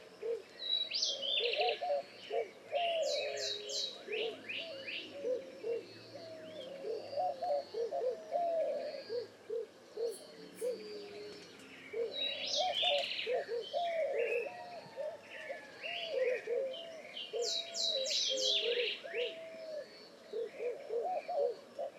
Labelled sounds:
Russet-crowned Motmot (Momotus mexicanus)